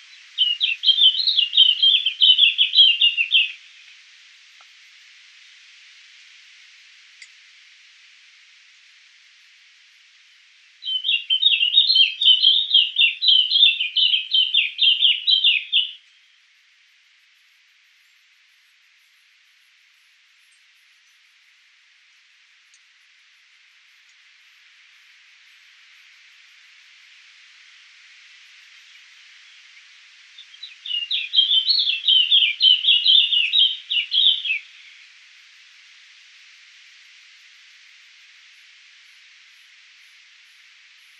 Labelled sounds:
Taita White-eye (Zosterops silvanus)
- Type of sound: song